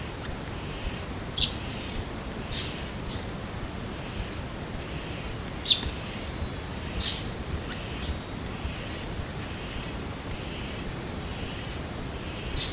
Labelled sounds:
Rufous Gnateater (Conopophaga lineata)
- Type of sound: call
- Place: PP Urugua-i, Misiones, Argentina
- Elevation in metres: 320
- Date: 2019-04-04 09:30